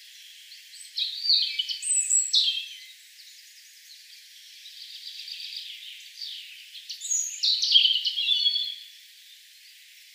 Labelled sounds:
European Robin (Erithacus rubecula)
- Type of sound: song